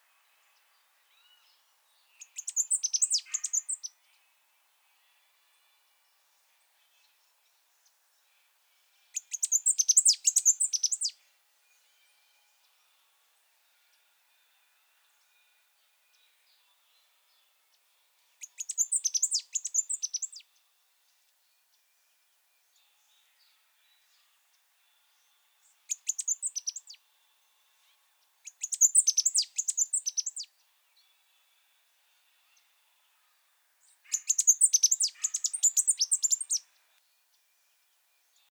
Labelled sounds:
Cinnamon-tailed Sparrow (Peucaea sumichrasti)
- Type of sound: song